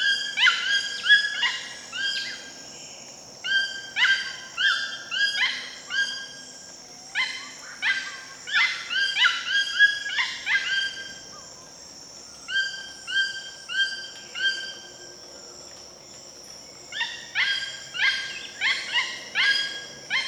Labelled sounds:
White-throated Toucan (Ramphastos tucanus)
- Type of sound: canto